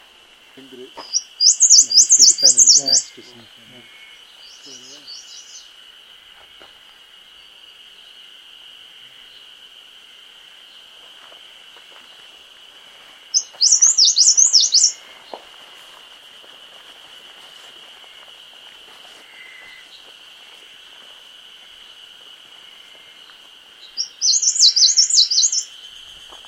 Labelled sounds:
Claudia's Leaf Warbler (Phylloscopus claudiae)
- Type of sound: song
- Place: Foping Nature Reserve, Qinling Mountains, Shaanxi, China
- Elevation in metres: 1600
- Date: 2015-05-27 09:30